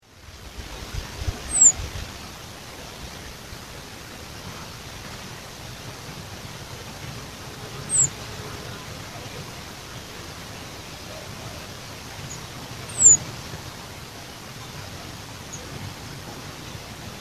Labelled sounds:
Cirl Bunting (Emberiza cirlus)
- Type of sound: call
- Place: Kalavashtitsa, Strelcha, Pazardzhik Province, Bulgaria
- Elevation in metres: 500
- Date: 2015-09-03 19:36